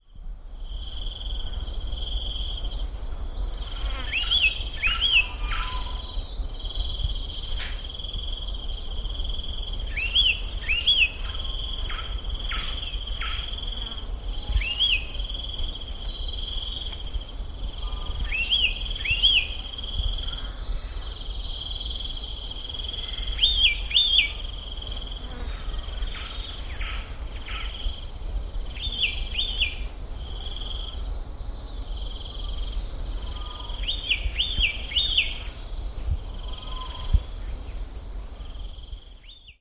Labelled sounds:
Broad-billed Flycatcher (Myiagra ruficollis)
- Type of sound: song
- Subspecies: ruficollis
- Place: Nggaha Oriangu, Kabupaten Sumba Timur, Nusa Tenggara Timur, Indonesia
- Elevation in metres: 650
- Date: 2016-04-19 13:00